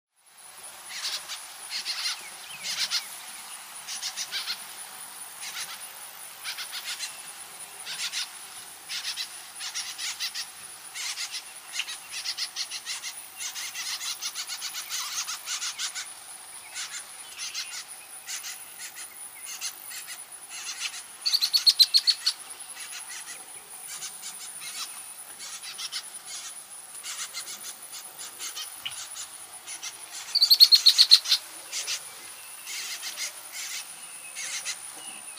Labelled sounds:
Red-winged Blackbird (Agelaius phoeniceus)
- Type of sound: begging call
- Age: juvenile
- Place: Savannah NWR, Jasper County, South Carolina, United States
- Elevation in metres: 0
- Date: 2015-07-05 13:37
- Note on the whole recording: young juvenile begging from adult male, female present also two trills presumed from unseen female, two other calls presumed from adult male